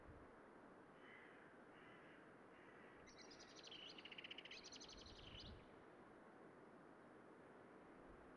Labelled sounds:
Common Blackbird (Turdus merula)
- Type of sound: call, nocturnal flight call
- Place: Hel, Powiat pucki, Pomorskie, Poland
- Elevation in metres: 0
- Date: 2023-04-19 04:00